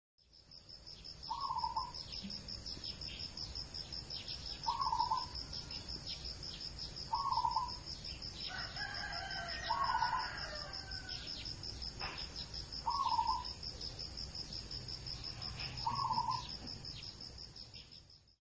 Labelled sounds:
Zebra Dove (Geopelia striata)
- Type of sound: call
- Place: CPAC, Murcia, Negros Occidental, Western Visayas, Philippines
- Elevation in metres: 220
- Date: 2016-12-11 06:30